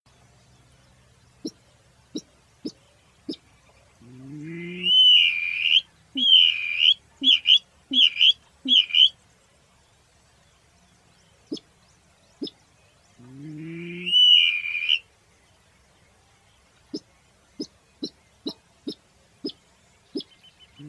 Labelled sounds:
Plumbeous Rail (Pardirallus sanguinolentus)
- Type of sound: song
- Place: Rio do Oeste, Santa Catarina, Brazil
- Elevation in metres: 340
- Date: 2020-12-26 06:30